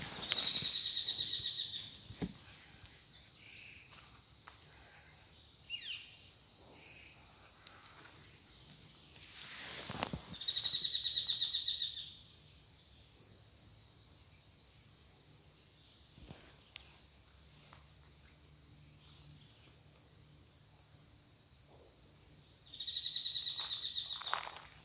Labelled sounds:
Forest Kingfisher (Todiramphus macleayii)
- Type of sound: call
- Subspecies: macleayii
- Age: adult
- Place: Holmes, Darwin Municipality, Northern Territory, Australia
- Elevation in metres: 10
- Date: 2021-10-29 09:59